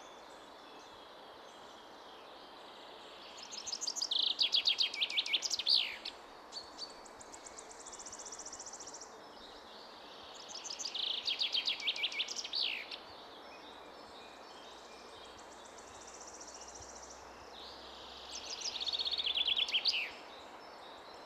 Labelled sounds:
Common Chaffinch (Fringilla coelebs)